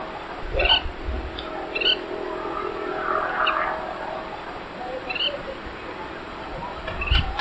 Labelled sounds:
Oriental Pratincole (Glareola maldivarum)
- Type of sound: flight call
- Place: Phnom Penh, Russei Keo, Kandal, Cambodia
- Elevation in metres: 10
- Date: 2015-02-10 10:30